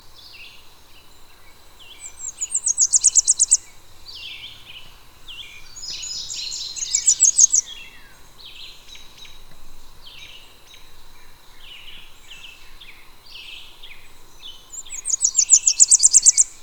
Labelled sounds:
Cape May Warbler (Setophaga tigrina)
- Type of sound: song
- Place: Tanglewood Lane, Cincinnati, Ohio, United States
- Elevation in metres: 160
- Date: 2001-05-28 10:15